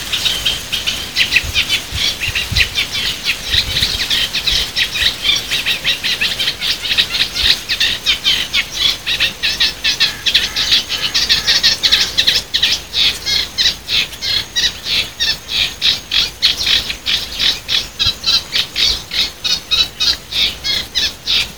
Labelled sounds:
Eurasian Reed Warbler (Acrocephalus scirpaceus)
- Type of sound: song